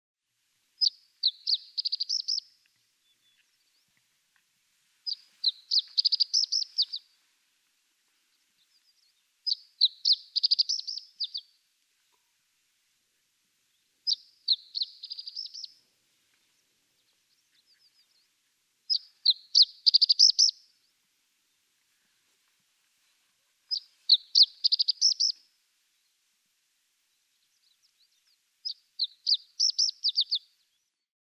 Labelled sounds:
Tibetan Bunting (Emberiza koslowi)